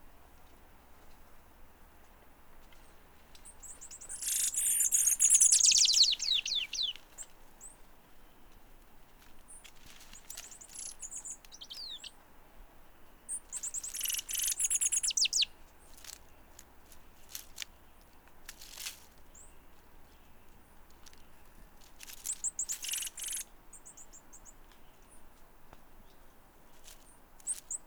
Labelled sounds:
Cuzco Brushfinch (Atlapetes canigenis)
- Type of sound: call